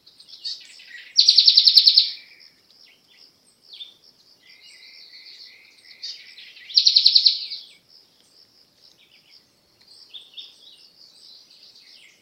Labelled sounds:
House Wren (Troglodytes aedon)
- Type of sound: song